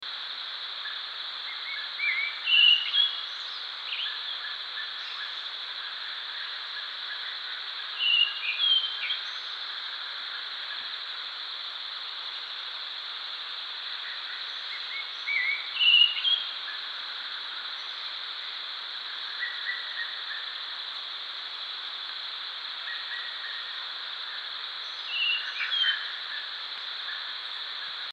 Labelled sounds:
Usambara Thrush (Turdus roehli)
- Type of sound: song
- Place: Amani Mountain Reserve, Tanga, Tanzania
- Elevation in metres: 1100
- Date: 2017-10-17 17:26